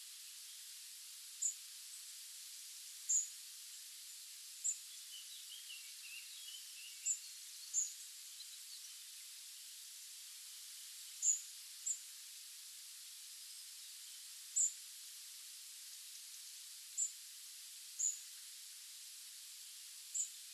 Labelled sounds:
Eurasian Wren (Troglodytes troglodytes)
- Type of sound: begging call